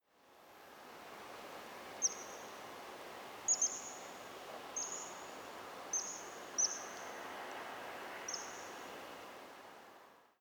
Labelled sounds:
Common Kingfisher (Alcedo atthis)
- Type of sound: nocturnal flight call
- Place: Tarnos, Landes, Nouvelle-Aquitaine, France
- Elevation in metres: 40
- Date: 2021-08-27 03:01